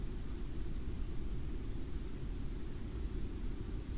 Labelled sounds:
Song Thrush (Turdus philomelos)
- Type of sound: call, flight call, nocturnal flight call
- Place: Filey, North Yorkshire, England, United Kingdom
- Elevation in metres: 40
- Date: 2020-09-02 04:05